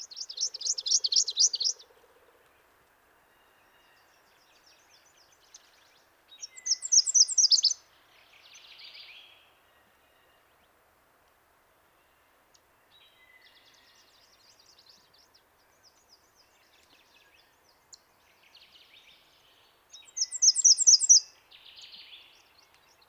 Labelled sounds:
Nashville Warbler (Leiothlypis ruficapilla)
- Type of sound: song